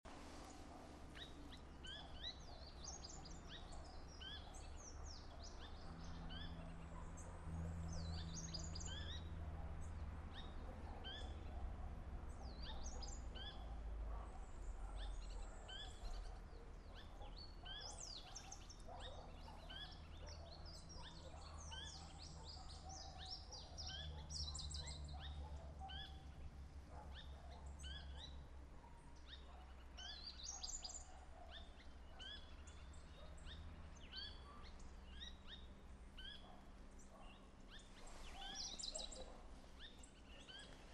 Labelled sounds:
Azara's Spinetail (Synallaxis azarae)
- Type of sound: song
- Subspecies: infumata
- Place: Huánuco: Paty Trail, Peru
- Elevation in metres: 2300
- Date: 2016-08-06 07:00